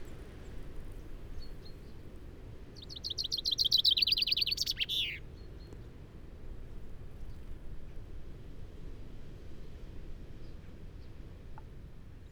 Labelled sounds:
Common Chaffinch (Fringilla coelebs)
- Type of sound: call, song
- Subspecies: coelebs
- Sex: male
- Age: adult
- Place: Ryedale District, (near Helperthorpe), North Yorkshire, England, United Kingdom
- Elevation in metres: 80
- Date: 2020-03-28 06:29
- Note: Chaffinch song ... dpa 4060s in parabolic to MixPre3 ... not filtered ... background noise